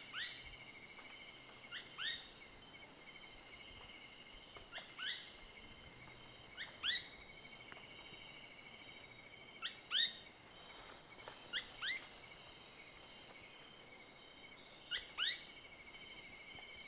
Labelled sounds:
Azara's Spinetail (Synallaxis azarae)
- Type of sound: song